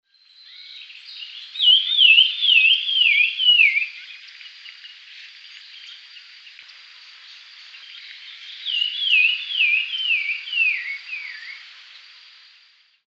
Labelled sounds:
Rufous-browed Peppershrike (Cyclarhis gujanensis)
- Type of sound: song
- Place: Acambuco, Tartagal, Salta, Argentina
- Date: 2005-03-25